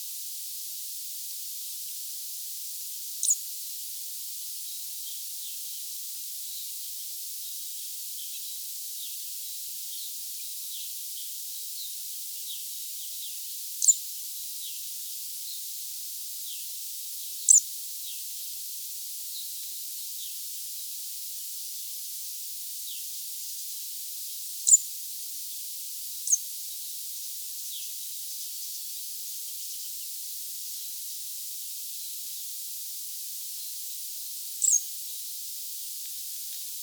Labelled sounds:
Red Warbler (Cardellina rubra)
- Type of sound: call
- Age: adult
- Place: Parque las maravillas, Ciudad de México, Mexico
- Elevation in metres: 3000
- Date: 2020-11-07 07:00